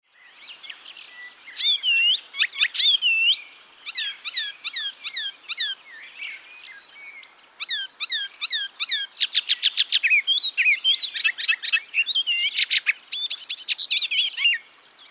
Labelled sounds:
Icterine Warbler (Hippolais icterina)
- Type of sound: song
- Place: Sande kommune, Møre og Romsdal, Norway
- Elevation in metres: 0
- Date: 2018-05-04